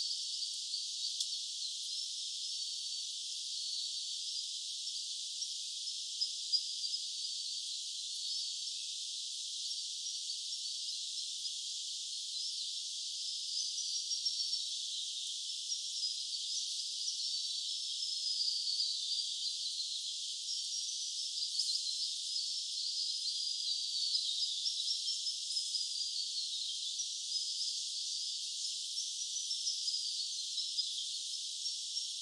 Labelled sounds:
Olive Sunbird (Cyanomitra olivacea)
- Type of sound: song